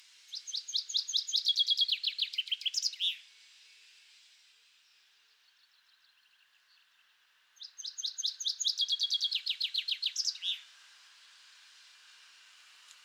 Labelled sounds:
Common Chaffinch (Fringilla coelebs)
- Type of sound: song
- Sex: male
- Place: F44 - LA-CHAPELLE-SUR-ERDRE, center, France
- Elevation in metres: 30
- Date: 2022-04-21 11:00